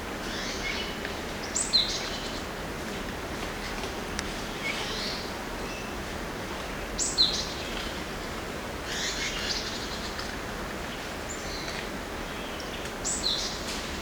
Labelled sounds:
Cinereous Tit (Parus cinereus)
- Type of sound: call